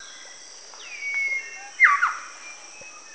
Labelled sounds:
Mamberamo Shrikethrush (Colluricincla obscura)
- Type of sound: song
- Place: Nymbokrang, Indonesia
- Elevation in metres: 206
- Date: 2019-08-19 09:33